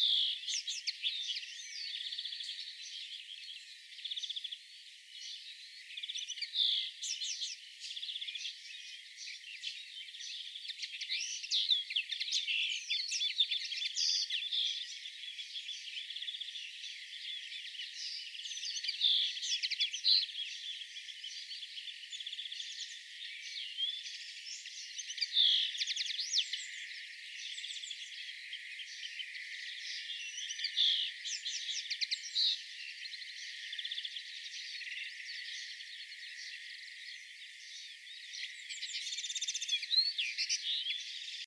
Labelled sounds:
Common Linnet (Linaria cannabina)
- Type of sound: song